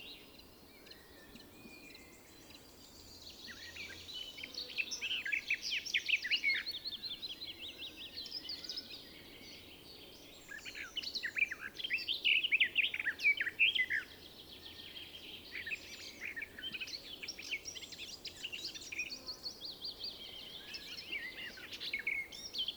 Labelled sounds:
Garden Warbler (Sylvia borin)
- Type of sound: song